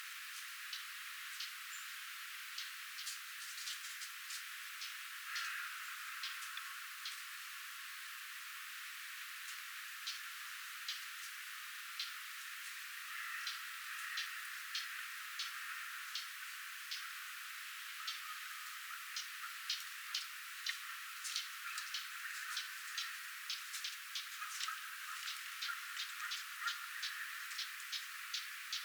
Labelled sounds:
Lesser Whitethroat (Curruca curruca)
- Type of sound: call
- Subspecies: blythi
- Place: Baikal Ringing Station, Tankhoy, Irkutsk, Russian Federation
- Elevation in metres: 440
- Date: 2018-05-19 18:11